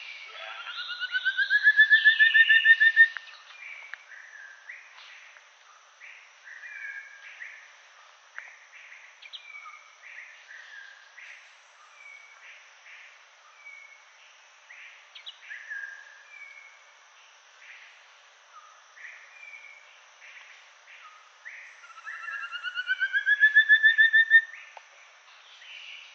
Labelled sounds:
Visayan Blue Fantail (Rhipidura samarensis)
- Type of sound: song
- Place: Rajah Sikatuna NP, Bohol, Philippines
- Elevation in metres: 380
- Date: 2016-05-21 08:30